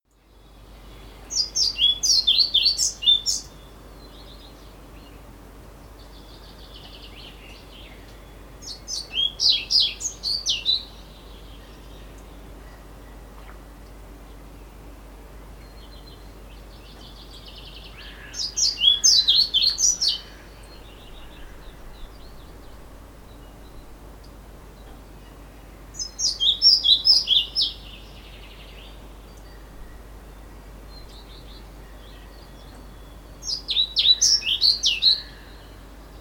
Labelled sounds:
European Pied Flycatcher (Ficedula hypoleuca)
- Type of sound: song
- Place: Enonkoski kirkonkylä, Southern Savonia, Finland
- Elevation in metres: 80
- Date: 2017-06-14 04:00